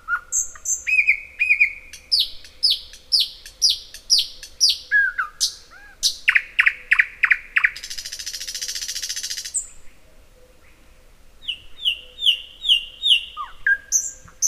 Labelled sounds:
Thrush Nightingale (Luscinia luscinia)
- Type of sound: song